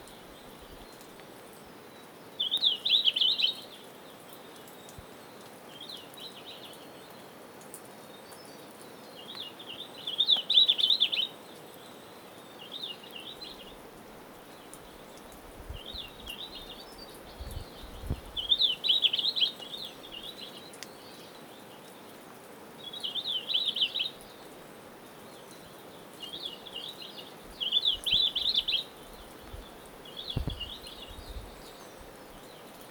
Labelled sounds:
White-browed Bush Robin (Tarsiger indicus)
- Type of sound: song